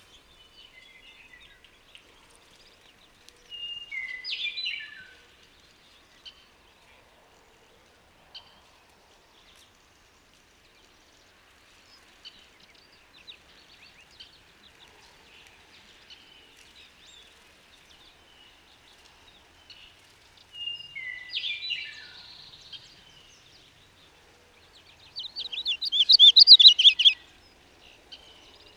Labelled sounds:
Painted Whitestart (Myioborus pictus)
- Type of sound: song